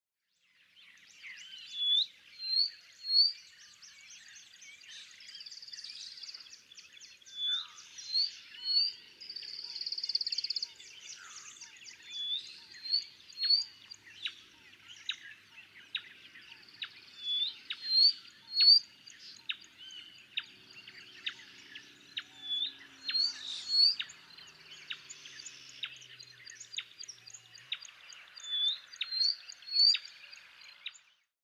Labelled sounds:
Eastern Black-headed Batis (Batis minor)
- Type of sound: song
- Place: Same - Kisiwani road, Kilimanjaro, Tanzania
- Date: 2019-11-01 07:00